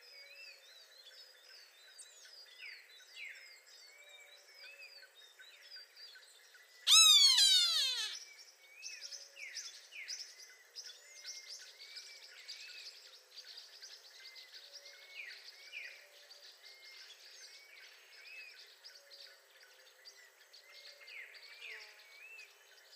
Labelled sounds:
Slender-billed Kite (Helicolestes hamatus)
- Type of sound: call